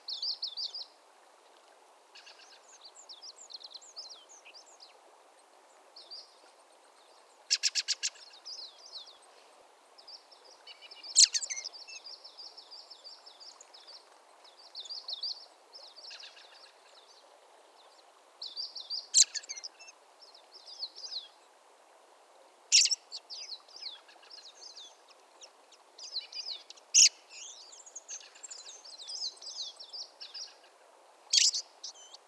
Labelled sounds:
Red-throated Thrush (Turdus ruficollis)
- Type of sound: call, song
- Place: Okinsky District, Buryatiya Republits, Russian Federation
- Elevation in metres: 2100
- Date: 2019-06-12 06:00